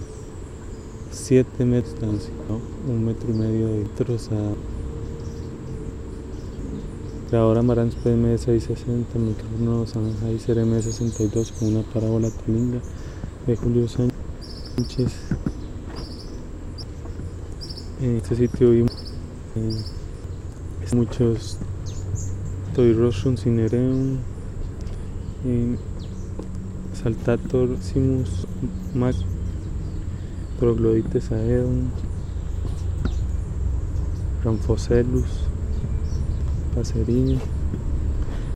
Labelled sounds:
Scaly-breasted Hummingbird (Phaeochroa cuvierii)
- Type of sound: song